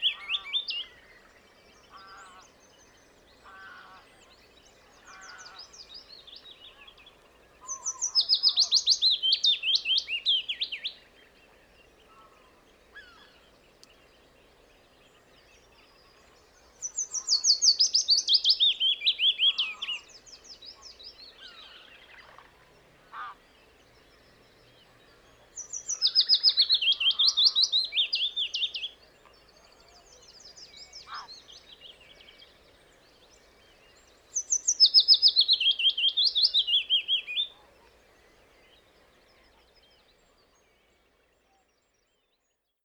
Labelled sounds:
Willow Warbler (Phylloscopus trochilus)
- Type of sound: song